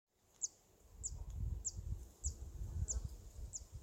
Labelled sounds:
Zitting Cisticola (Cisticola juncidis)
- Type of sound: flight call
- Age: adult
- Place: Caccuri, Province of Crotone, Calabria, Italy
- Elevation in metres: 300
- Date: 2022-04-22 15:30